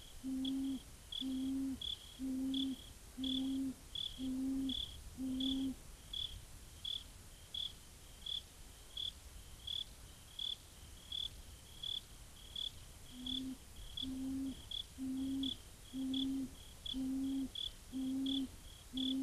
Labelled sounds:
Tawny Frogmouth (Podargus strigoides)
- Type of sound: call